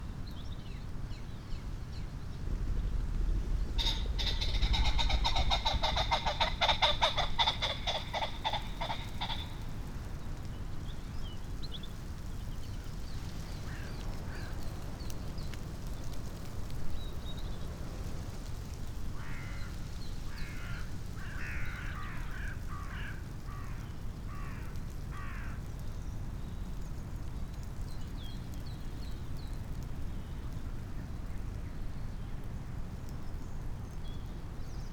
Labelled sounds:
Common Pheasant (Phasianus colchicus)
- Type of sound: call, flight call, wing beats
- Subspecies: colchicus
- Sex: male
- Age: adult
- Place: Ryedale District, (near Helperthorpe), North Yorkshire, England, United Kingdom
- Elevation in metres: 80
- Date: 2021-01-30 07:35
- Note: Pheasant call ... upward pointing xlr SASS to Zoom H5 ... not edited ... background noise ... windy with snow showers